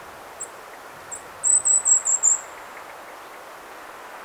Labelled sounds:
Goldcrest (Regulus regulus)
- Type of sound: call
- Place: Marseille, Bouches-du-Rhône, Provence-Alpes-Côte d'Azur, France
- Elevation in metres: 180
- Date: 2014-12-14 14:00
- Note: High pass filter (1000 Hz, 6 dB)